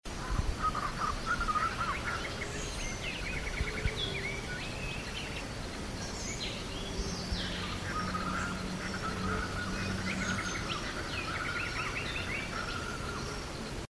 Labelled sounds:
Rufous-bellied Chachalaca (Ortalis wagleri)
- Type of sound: call
- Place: Barranca de Huentitán, Guadalajara, Jalisco, Mexico
- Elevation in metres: 1400
- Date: 2015-08-04 11:30